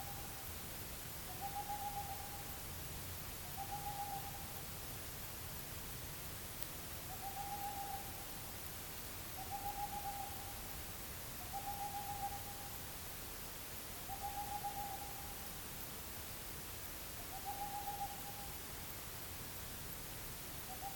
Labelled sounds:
Boreal Owl (Aegolius funereus)
- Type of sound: song